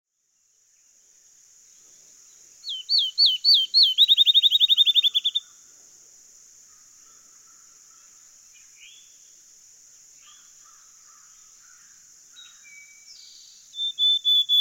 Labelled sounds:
Field Sparrow (Spizella pusilla)
- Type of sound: song
- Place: Sewanee, Franklin County, Tennessee, United States
- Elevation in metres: 580
- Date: 2007-08-05 05:44